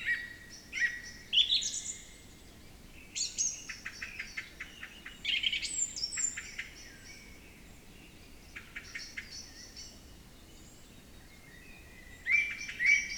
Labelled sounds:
Song Thrush (Turdus philomelos)
- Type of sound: song